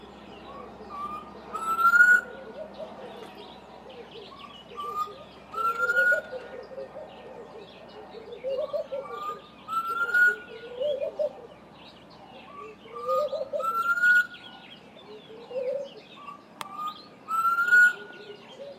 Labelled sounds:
Black Cuckoo (Cuculus clamosus)
- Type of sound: call
- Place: Grahamstown, Western District, Eastern Cape, South Africa
- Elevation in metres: 600
- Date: 2016-10-17 06:00
- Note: Bird seen and heard calling from a large tree in a suburban garden early in the morning